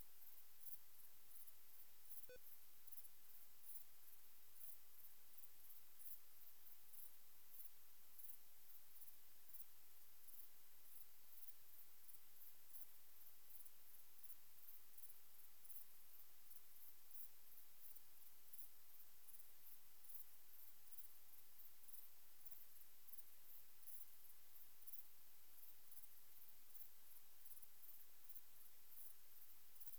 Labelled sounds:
Dark Bush-cricket (Pholidoptera griseoaptera)
- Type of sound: calling song
- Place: Vaals, Vijlen, Groenenweg, Netherlands
- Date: 2015-07-23 23:13